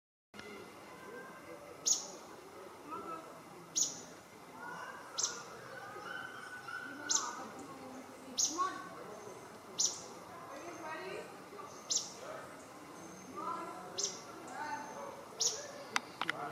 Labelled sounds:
Yellow-bellied Flycatcher (Empidonax flaviventris)
- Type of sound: call
- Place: Monte Carmelo, Tulum Municipality, Quintana Roo, Mexico
- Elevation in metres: 10
- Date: 2019-11-01 11:00